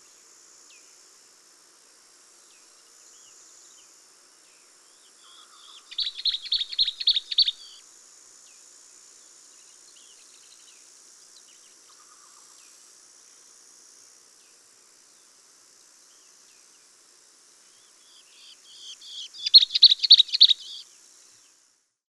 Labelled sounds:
Des Murs's Wiretail (Sylviorthorhynchus desmurii)
- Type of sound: song